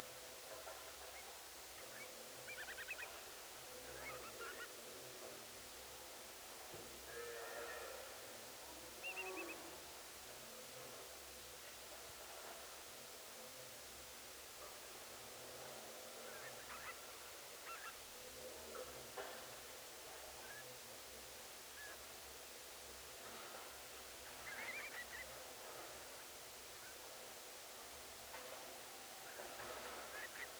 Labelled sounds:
Eurasian Whimbrel (Numenius phaeopus)
- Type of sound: nocturnal flight call
- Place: Arrondissement de Dijon (near Busserotte-et-Montenaille), Côte-d'Or, Bourgogne-Franche-Comté, France
- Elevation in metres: 480
- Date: 2023-08-08 02:30